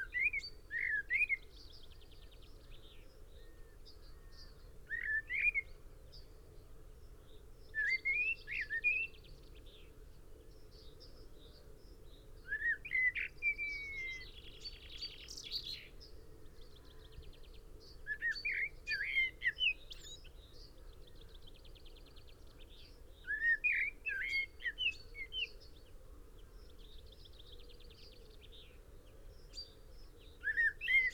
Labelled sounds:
Common Blackbird (Turdus merula)
- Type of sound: song